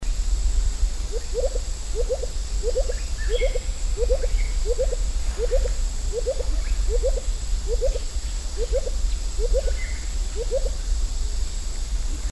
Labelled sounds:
Claret-breasted Fruit Dove (Ptilinopus viridis)
- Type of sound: song
- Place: near Warafri, Biak, Papua, Indonesia
- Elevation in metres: 50
- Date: 2008-07-30